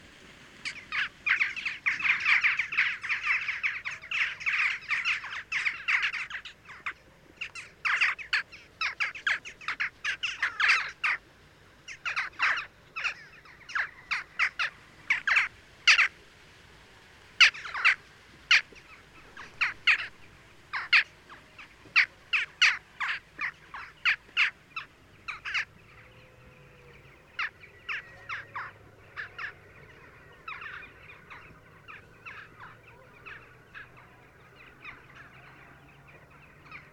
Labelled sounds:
Western Jackdaw (Coloeus monedula)
- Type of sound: call
- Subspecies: soemmerringii
- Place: Kommunizm/Aitbuzum, Kazakhstan
- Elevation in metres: 265
- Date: 2011-04-05 20:20
- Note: 60 individuals